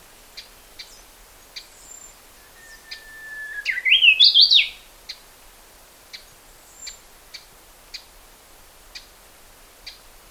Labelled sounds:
Philippine Bush Warbler (Horornis seebohmi)
- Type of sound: song